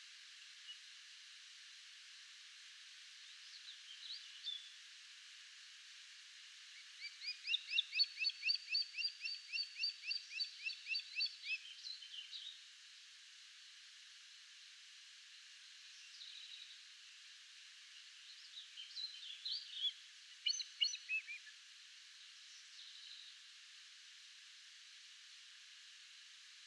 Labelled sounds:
Common Black Hawk (Buteogallus anthracinus)
- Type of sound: call